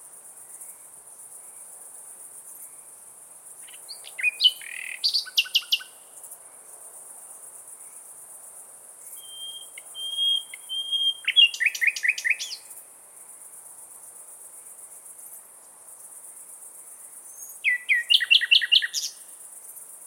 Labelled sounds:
Common Nightingale (Luscinia megarhynchos)
- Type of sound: song